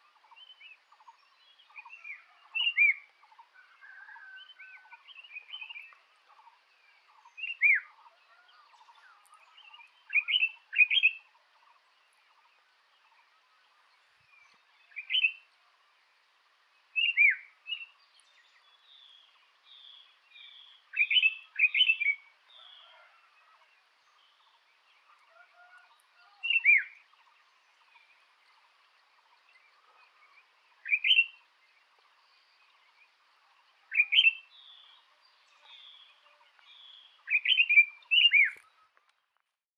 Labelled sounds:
Sooty-headed Bulbul (Pycnonotus aurigaster)
- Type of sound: song
- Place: Phou Khoun, Luang Prabang, Laos
- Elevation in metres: 1400
- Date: 2023-04-13 05:50